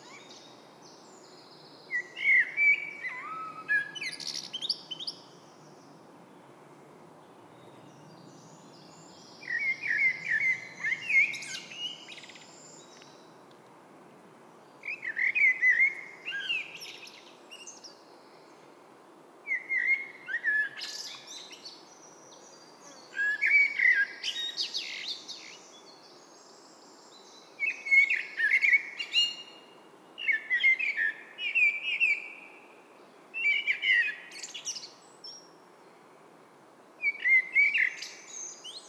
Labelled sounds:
Common Blackbird (Turdus merula)
- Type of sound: song